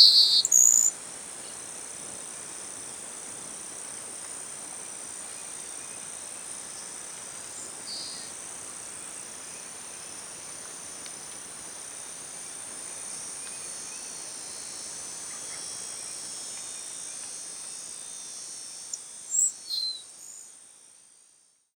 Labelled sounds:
Grassland Sparrow (Ammodramus humeralis)
- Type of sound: song